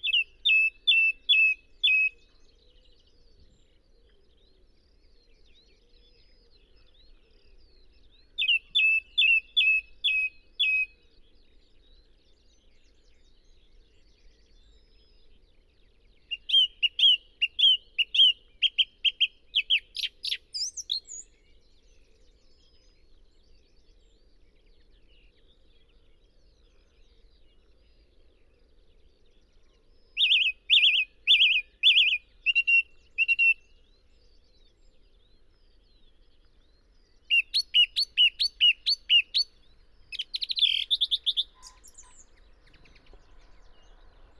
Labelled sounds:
Song Thrush (Turdus philomelos)
- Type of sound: song